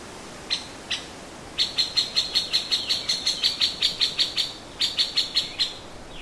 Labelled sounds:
Middle Spotted Woodpecker (Dendrocoptes medius)
- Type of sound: alarm call
- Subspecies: medius
- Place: Tés, Várpalota District, Veszprém, Hungary
- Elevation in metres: 420
- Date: 2018-06-23 08:15
- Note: No modification. Mature deciduous woodland